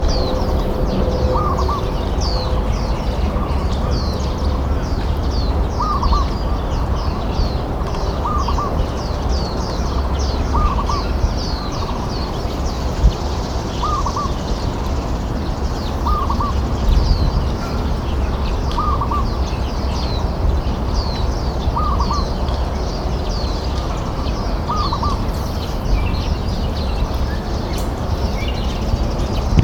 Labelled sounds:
Zebra Dove (Geopelia striata)
- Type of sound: song
- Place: 衛武營都會公園, Taiwan
- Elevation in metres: 10
- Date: 2024-03-19 06:12